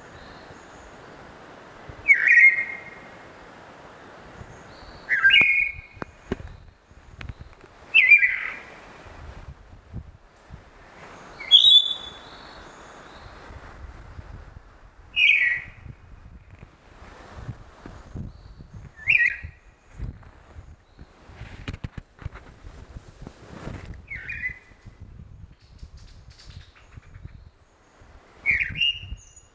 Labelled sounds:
Amami Thrush (Zoothera major)
- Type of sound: song